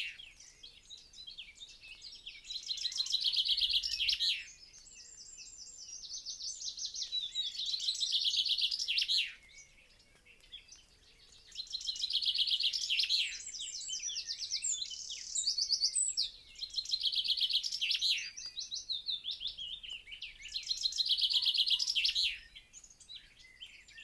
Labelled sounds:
Common Chaffinch (Fringilla coelebs)
- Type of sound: song